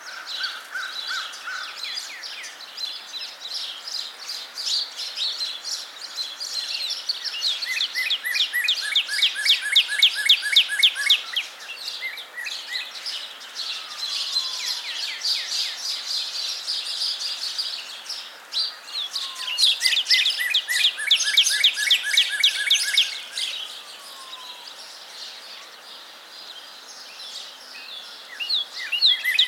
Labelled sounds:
Northern Cardinal (Cardinalis cardinalis)
- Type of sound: song